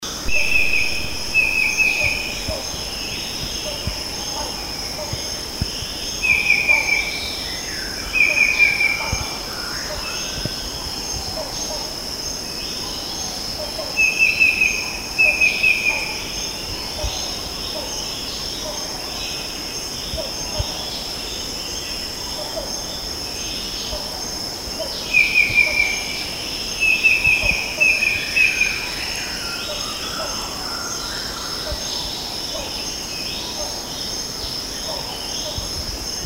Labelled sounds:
Banded Bay Cuckoo (Cacomantis sonneratii)
- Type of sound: song
- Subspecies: fasciolatus
- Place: Borneo Rainforest Lodge, Danum Valley, Sabah, Borneo, Malaysia
- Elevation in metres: 200
- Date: 2009-08-11